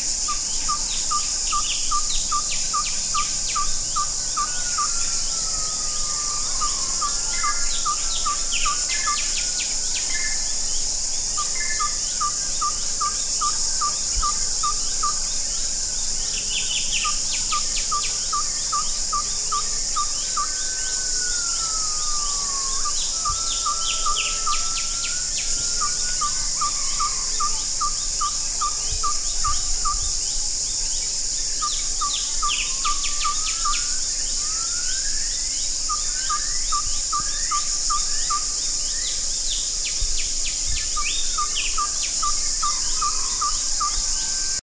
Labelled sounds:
Grey-faced Tit-Babbler (Mixornis kelleyi)
- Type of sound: song